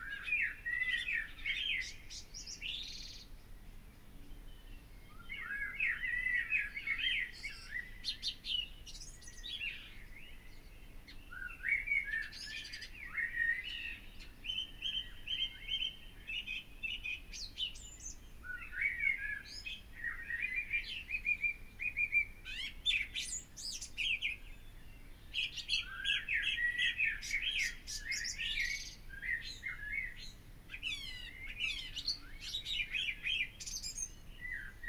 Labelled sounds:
Barn Swallow (Hirundo rustica)
- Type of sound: song